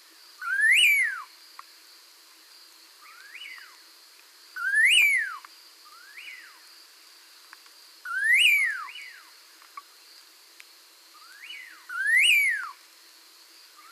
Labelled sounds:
Pauraque (Nyctidromus albicollis)
- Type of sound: song